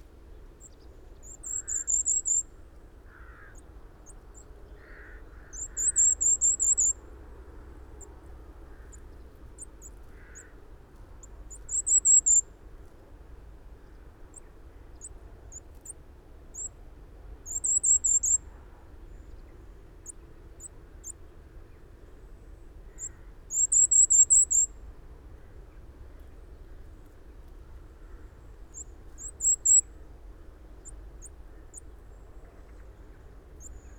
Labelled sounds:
Goldcrest (Regulus regulus)
- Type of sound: call